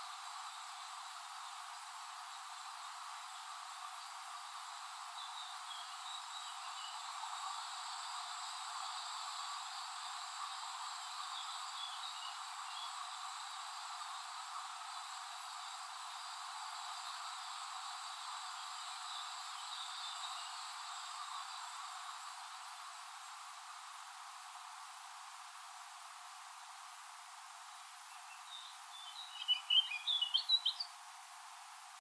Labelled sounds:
Eurasian Blackcap (Sylvia atricapilla)
- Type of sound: song